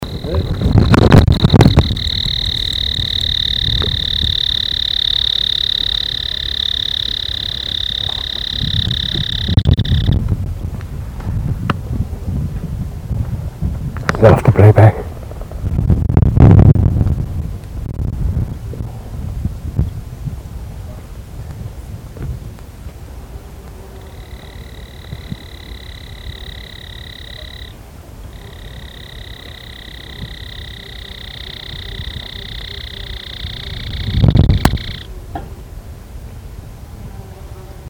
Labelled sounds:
Loja Tapaculo (Scytalopus androstictus)
- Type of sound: song
- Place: Zamora-Chinchipe: Cerro Toledo, Ecuador
- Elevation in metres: 3200
- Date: 2023-11-01 12:20
- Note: Stunted humid forest